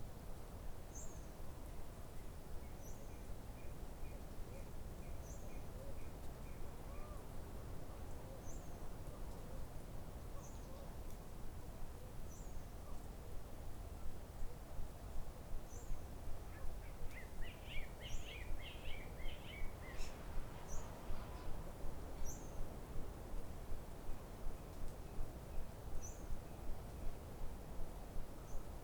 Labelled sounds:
Chatham Snipe (Coenocorypha pusilla)